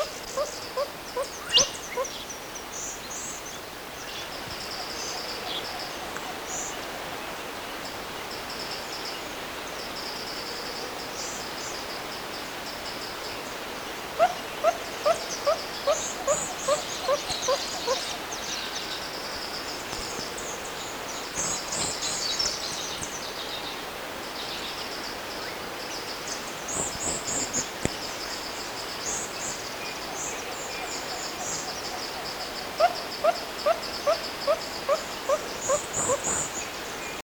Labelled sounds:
Long-tailed Ground Roller (Uratelornis chimaera)
- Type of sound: song